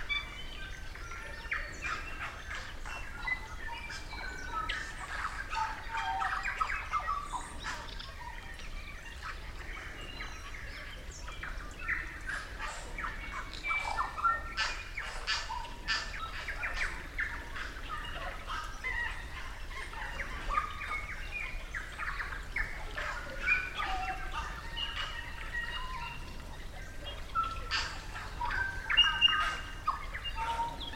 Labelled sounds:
New Zealand Bellbird (Anthornis melanura)
- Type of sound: song